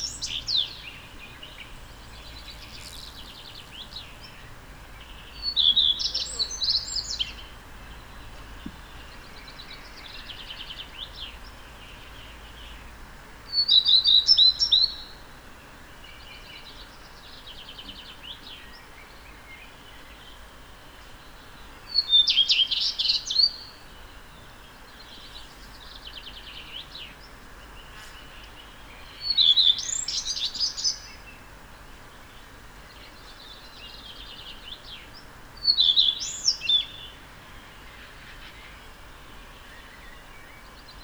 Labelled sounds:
Common Redstart (Phoenicurus phoenicurus)
- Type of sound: song